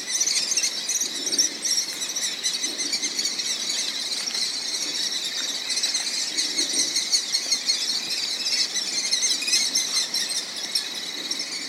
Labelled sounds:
Amur Falcon (Falco amurensis)